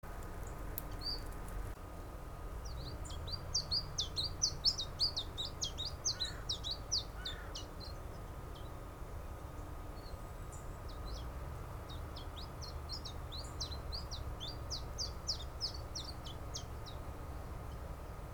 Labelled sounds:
Common Chiffchaff (Phylloscopus collybita)
- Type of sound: call, song
- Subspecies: fulvescens
- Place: Novocheboksarsk, gorod Novocheboksarsk, Chuvashia, Russian Federation
- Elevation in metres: 60
- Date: 2013-09-15 08:30